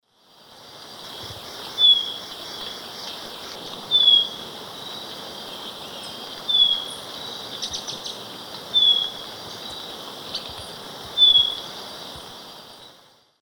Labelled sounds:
Blue-naped Chlorophonia (Chlorophonia cyanea)
- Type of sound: call
- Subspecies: longipennis
- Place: Napo: km 13 Loreto road, Ecuador
- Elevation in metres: 1150